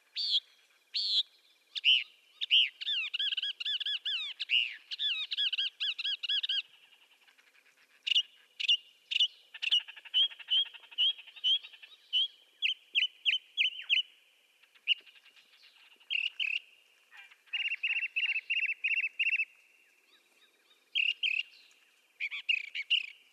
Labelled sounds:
Northern Mockingbird (Mimus polyglottos)
- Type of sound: song